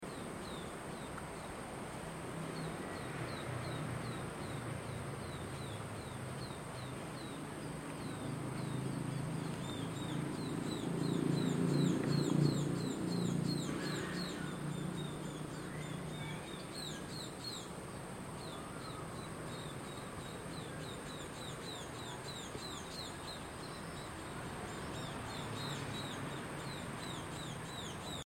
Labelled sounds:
Scaly-breasted Munia (Lonchura punctulata)
- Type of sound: call
- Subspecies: topela
- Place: tp. Hội An, Quảng Nam, Vietnam
- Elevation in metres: 10
- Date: 2016-01-16 08:00
- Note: A small flock of birds roosting in a clump of bamboo at a resort